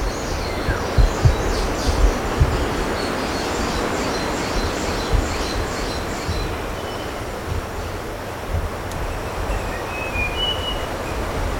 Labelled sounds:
Mangrove Blue Flycatcher (Cyornis rufigastra)
- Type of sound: song